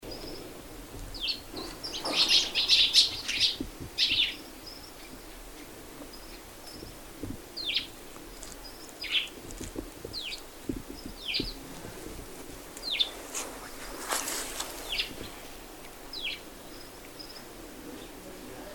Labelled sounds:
Eurasian Tree Sparrow (Passer montanus)
- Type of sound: call
- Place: Jindong Temple, Xinzhou, Shanxi, China
- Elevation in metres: 900
- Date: 2022-02-04 10:00